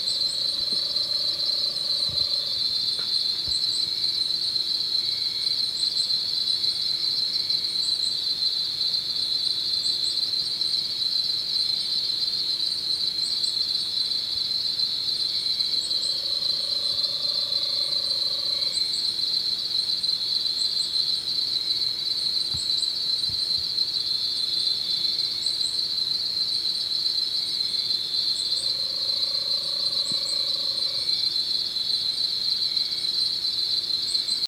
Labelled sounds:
West Peruvian Screech Owl (Megascops roboratus)
- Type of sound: song